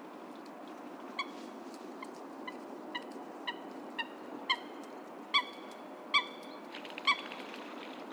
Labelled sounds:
Eurasian Coot (Fulica atra)
- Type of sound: call
- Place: Marais de Mousterlin, France
- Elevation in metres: 10
- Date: 2023-12-15 09:00
- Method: in the hand